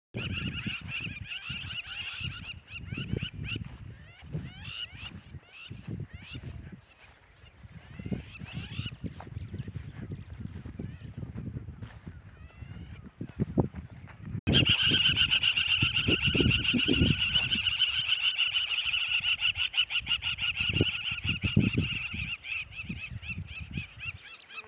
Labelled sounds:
Crowned Lapwing (Vanellus coronatus)
- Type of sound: call, flight call
- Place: kwakilusu, oloitoktok, Kenya
- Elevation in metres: 1400
- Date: 2020-05-27
- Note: several birds in cultivated field